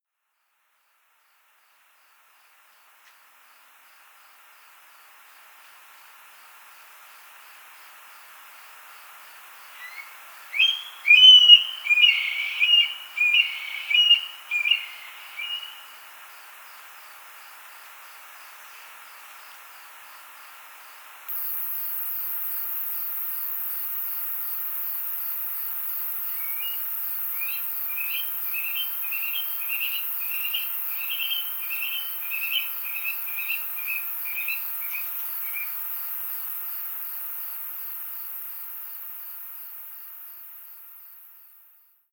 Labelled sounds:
Eurasian Stone-curlew (Burhinus oedicnemus)
- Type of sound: call
- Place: Alt Empordà (near Castelló d'Empúries), Girona, Catalunya, Spain
- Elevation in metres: 0
- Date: 2019-08-16 00:20